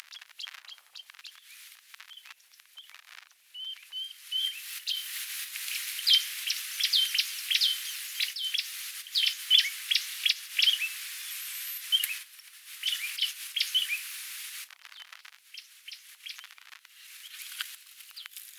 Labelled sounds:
Grey-backed Camaroptera (Camaroptera brevicaudata)
- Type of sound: call
- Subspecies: brevicaudata
- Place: Ashanti Forest Region, Ghana
- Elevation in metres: 360
- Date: 2018-04-29 09:00
- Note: Natural call of single bird in dense woods about 5 meters high